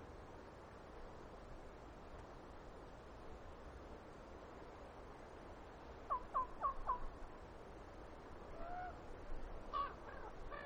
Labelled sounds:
Northern Raven (Corvus corax)
- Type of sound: call